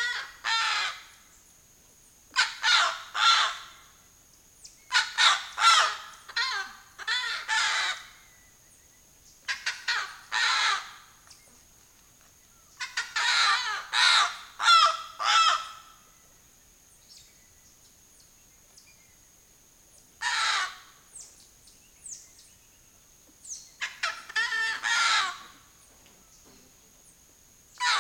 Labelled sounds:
Red-throated Caracara (Ibycter americanus)
- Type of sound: song